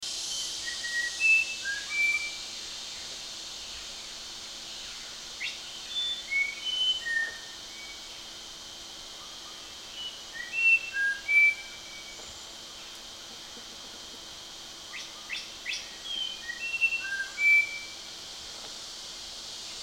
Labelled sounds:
Melodious Babbler (Malacopteron palawanense)
- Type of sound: song
- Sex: male
- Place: Palawan; Iwahig, Philippines
- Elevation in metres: 80
- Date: 2010-04-24